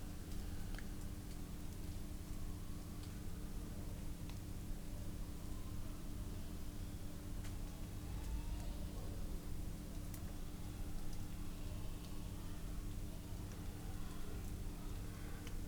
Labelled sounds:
Tawny Owl (Strix aluco)
- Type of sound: call